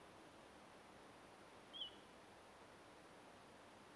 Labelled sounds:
Little Ringed Plover (Charadrius dubius)
- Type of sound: nocturnal flight call
- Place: Dunkerque, Nord, Hauts-de-France, France
- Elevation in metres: 10
- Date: 2020-05-08 23:07